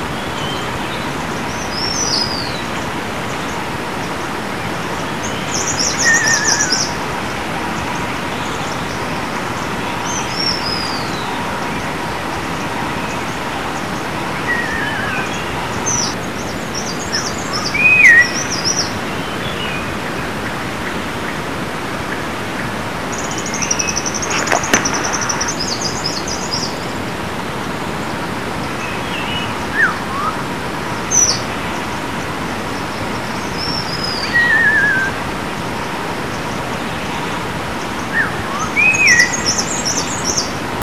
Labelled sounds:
Grey-sided Laughingthrush (Pterorhinus caerulatus)
- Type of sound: song